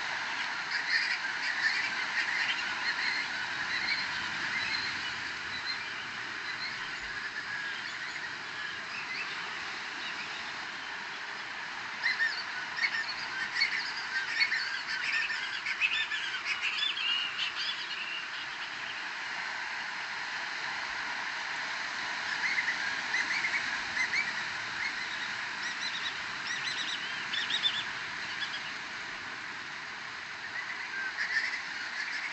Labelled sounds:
Barolo Shearwater (Puffinus baroli)